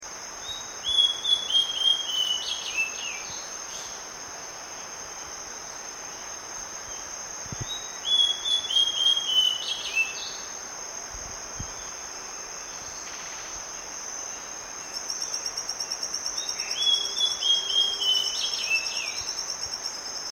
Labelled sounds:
Blue-black Grosbeak (Cyanoloxia cyanoides)
- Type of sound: song
- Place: Cana, Darien Province, Panama
- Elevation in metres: 500
- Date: 2009-06-29 15:00